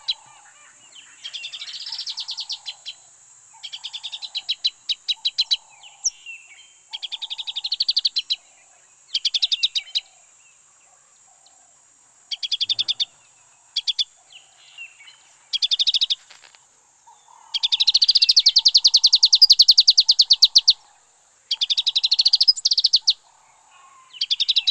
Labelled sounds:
Marico Sunbird (Cinnyris mariquensis)
- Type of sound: call